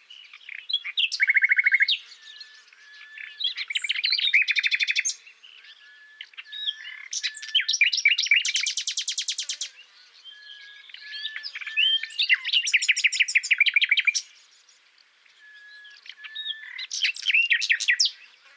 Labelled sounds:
Common Nightingale (Luscinia megarhynchos)
- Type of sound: song